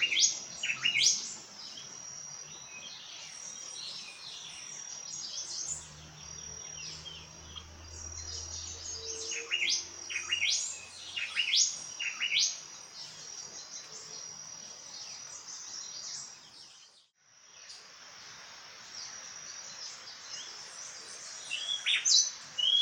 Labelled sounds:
Bay Wren (Cantorchilus nigricapillus)
- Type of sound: song